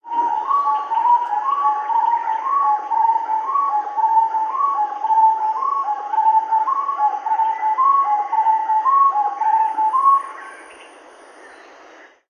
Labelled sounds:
Starred Wood Quail (Odontophorus stellatus)
- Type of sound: song
- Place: Manu Amazonia Lodge, Cuzco, Peru
- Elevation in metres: 200
- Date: 2009-07-22 06:30
- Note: ID certainty 100%. (Archiv. tape 543 side A track 12 seq. A)